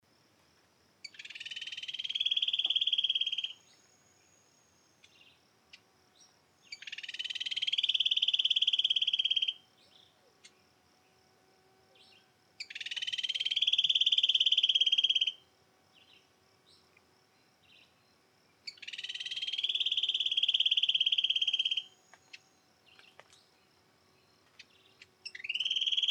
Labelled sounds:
Trilling Gnatwren (Ramphocaenus melanurus)
- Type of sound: call, song
- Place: Jardim Melvi, Praia Grande, São Paulo, Brazil
- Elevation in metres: 10
- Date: 2016-09-11 09:30